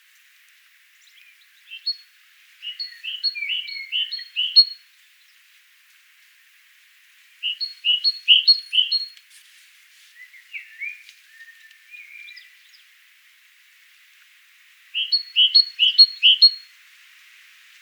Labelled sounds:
Great Tit (Parus major)
- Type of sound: song
- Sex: male
- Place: Cala Moresca, Monte Argentario, Grosseto, Italy
- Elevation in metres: 150
- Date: 2016-04-21 13:00